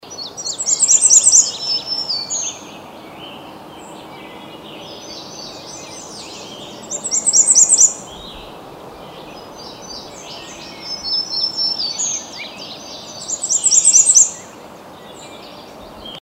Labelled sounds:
American Redstart (Setophaga ruticilla)
- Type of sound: song
- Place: United States Cross Mountain, Norris, Tenessee, United States
- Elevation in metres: 700
- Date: 2012-04-29